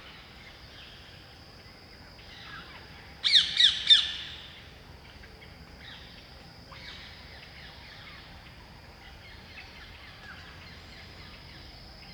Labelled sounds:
Rose-ringed Parakeet (Psittacula krameri)
- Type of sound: call